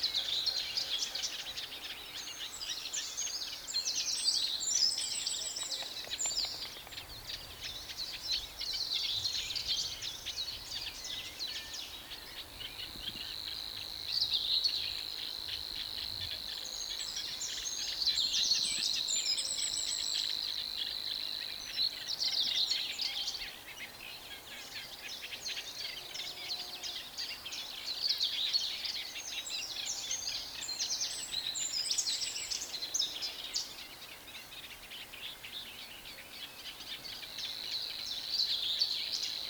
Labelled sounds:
Savi's Warbler (Locustella luscinioides)
- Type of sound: song